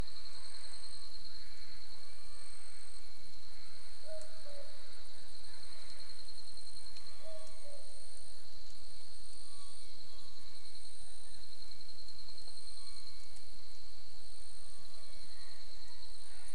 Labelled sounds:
Australian Boobook (Ninox boobook)
- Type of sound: call
- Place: TFM25, Kakadu, West Arnhem Shire, Northern Territory, Australia
- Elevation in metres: 40
- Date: 2018-06-20 19:00
- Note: 2 bouts